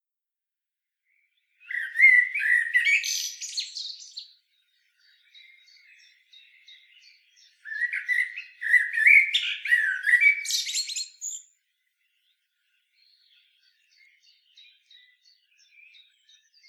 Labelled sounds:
Common Blackbird (Turdus merula)
- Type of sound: song
- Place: Neuve-Église, Bas-Rhin, Grand Est, France
- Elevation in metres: 340
- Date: 2016-05-07 13:31